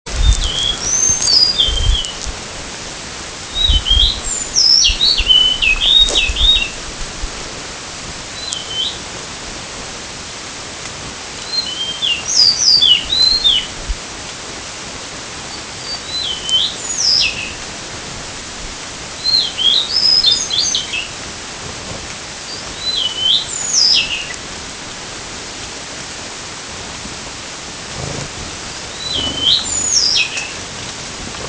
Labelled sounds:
White-bellied Blue Robin (Sholicola albiventris)
- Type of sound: song
- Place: Munnar, Kerala, India
- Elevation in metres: 1500
- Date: 2012-12-07 17:23